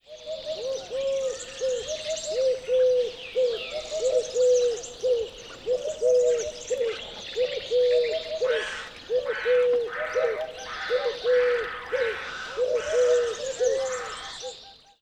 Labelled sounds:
Eurasian Collared Dove (Streptopelia decaocto)
- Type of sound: song
- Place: Mazzouna, Sidi Bou Zid, Tunisia
- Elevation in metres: 120
- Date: 2016-02-12 07:10
- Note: Low-pass filtered (1000Hz, 6dB)